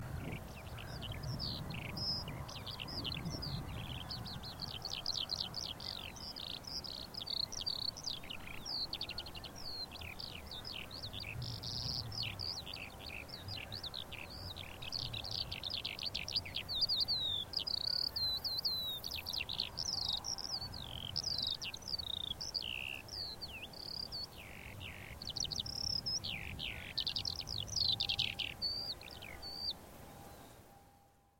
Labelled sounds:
Eurasian Skylark (Alauda arvensis)
- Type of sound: song
- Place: Réserve Naturelle des Coussouls de Crau, Saint Martin de Crau, Provence, France
- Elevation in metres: 20
- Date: 2020-07-08 08:00